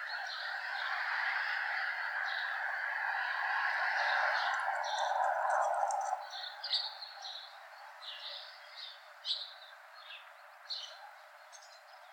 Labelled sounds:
Eurasian Tree Sparrow (Passer montanus)
- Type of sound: song